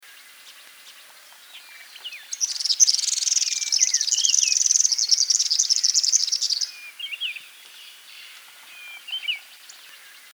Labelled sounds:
Eastern Double-collared Sunbird (Cinnyris mediocris)
- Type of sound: song
- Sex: male
- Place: Arusha National Park, big clearing above Fig Tree, Arusha Region, Tanzania
- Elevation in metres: 2000
- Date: 2017-11-10 06:54